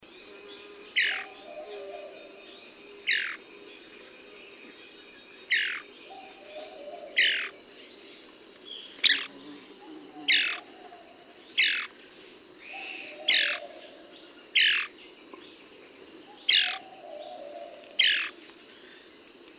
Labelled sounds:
Southern Chestnut-tailed Antbird (Sciaphylax hemimelaena)
- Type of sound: call, song
- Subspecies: hemimelaena
- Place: Rio Javarí, AM. Reserva Natural Palmarí, Brazil
- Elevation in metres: 80
- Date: 2003-09-21 10:35
- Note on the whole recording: At tree fall in terra firme forest. Natural calls and then song by a male, low down, almost on ground